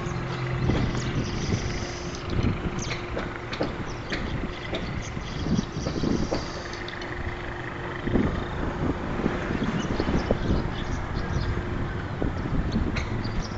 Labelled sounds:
Blue-and-white Swallow (Pygochelidon cyanoleuca)